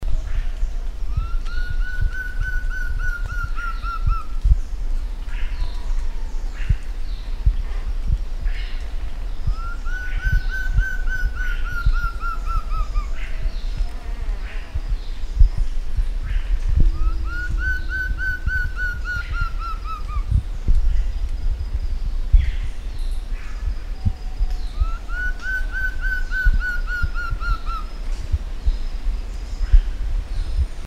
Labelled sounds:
Plumbeous Antvireo (Dysithamnus plumbeus)
- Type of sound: song
- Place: Timóteo, Timóteo, Minas Gerais, Brazil
- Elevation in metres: 260
- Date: 2015-09-19 10:00